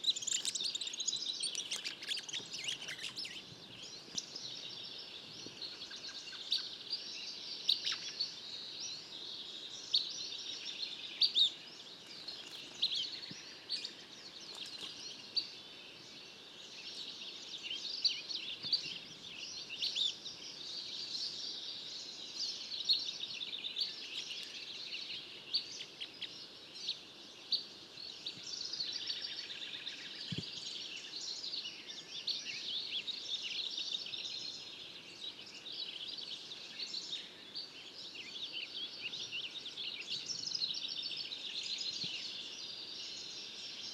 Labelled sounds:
Hammond's Flycatcher (Empidonax hammondii)
- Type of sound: call